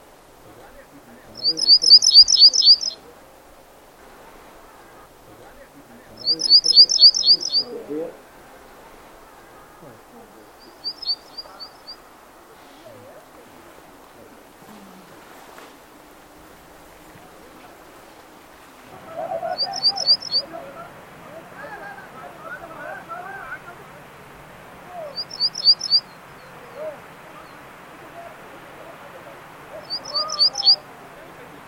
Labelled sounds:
Rosy Pipit (Anthus roseatus)
- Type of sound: song
- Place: Balang Shan Pass, Sichuan, China
- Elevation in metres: 4500
- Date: 2015-06-05 10:30